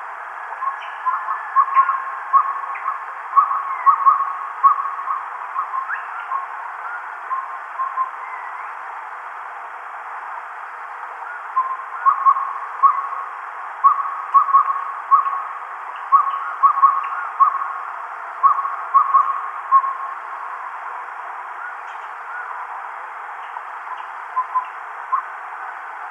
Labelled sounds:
Collared Owlet (Taenioptynx brodiei)
- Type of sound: song